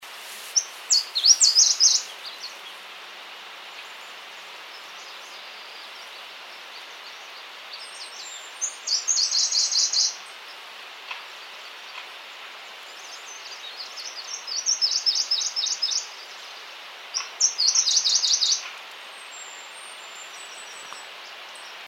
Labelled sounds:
Claudia's Leaf Warbler (Phylloscopus claudiae)
- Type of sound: song
- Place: Wu Yi-Peng, Sichuan, China
- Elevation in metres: 2050
- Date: 2006-04-24 07:30